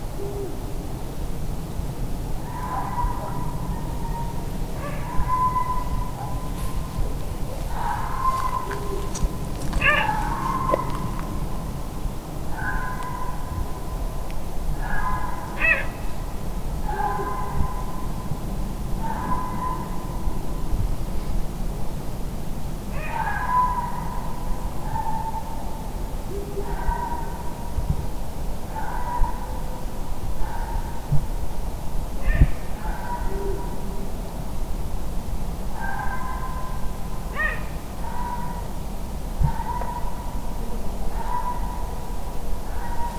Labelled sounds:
Eurasian Eagle-Owl (Bubo bubo)
- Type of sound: alarm call, call, song
- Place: Bohuslávky, Přerov, Olomoucký kraj, Czech Republic
- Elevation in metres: 380
- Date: 2019-11-30 17:00